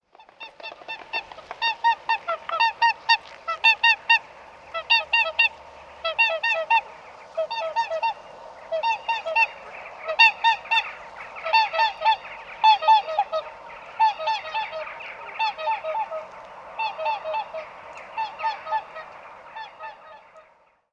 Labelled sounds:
Whooper Swan (Cygnus cygnus)
- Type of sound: flight call
- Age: adult
- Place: Kyrkbytjärn, Falun, Sweden
- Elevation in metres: 110
- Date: 2020-03-27 16:30
- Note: Two birds starting to fly from water